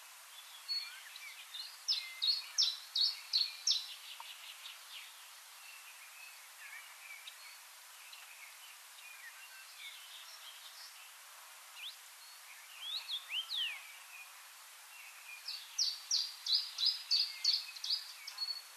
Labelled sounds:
Common Chiffchaff (Phylloscopus collybita)
- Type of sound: song